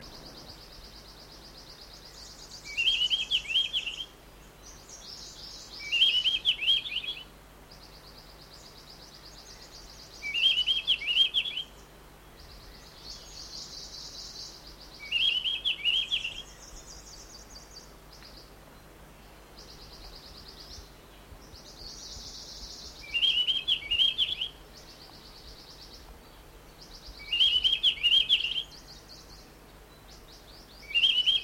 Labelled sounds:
White-browed Bush Robin (Tarsiger indicus)
- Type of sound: song
- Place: Wolong, near Wo Yu Ping, China
- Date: 1999-06-04
- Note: Previously published on AVoCet as AV5656. Certainty: 100%. ID determined by: not specifically indicated; recordist normally sees birds recorded and indicates if any question; matches knowns. GPS: xeno-canto. Habitat: in kind of dwarf forest, very mossy